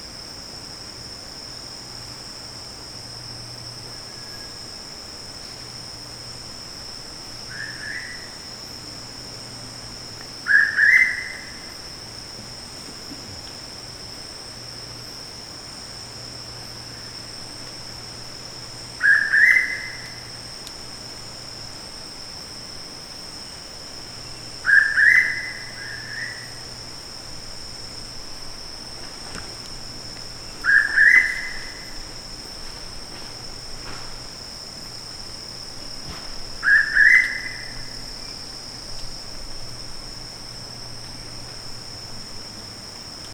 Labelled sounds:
Hooded Pitta (Pitta sordida)
- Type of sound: song